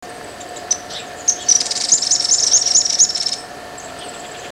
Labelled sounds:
Sooty Tyrannulet (Serpophaga nigricans)
- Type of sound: song
- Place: Estância Santa Maria - Jaguarão, Rio Grande do Sul, Brazil
- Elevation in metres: 25
- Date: 2006-04-22 07:53